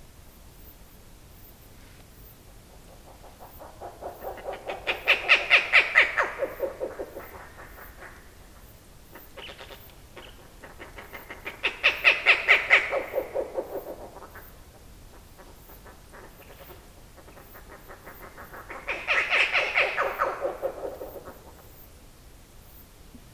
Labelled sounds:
Rufous-legged Owl (Strix rufipes)
- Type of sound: call